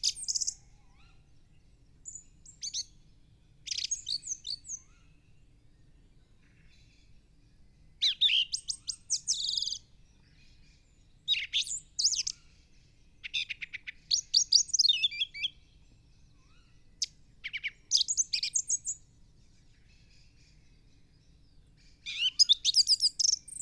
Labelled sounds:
Song Thrush (Turdus philomelos)
- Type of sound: song